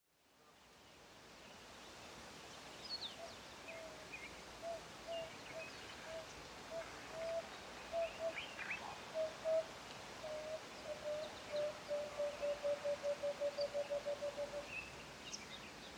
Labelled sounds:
Emerald-spotted Wood Dove (Turtur chalcospilos)
- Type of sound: song
- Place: Near Skukuza, Kruger National Park, Ehlanzeni District Municipality, Mpumalanga, South Africa
- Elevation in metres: 260
- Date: 1991-08-29 08:30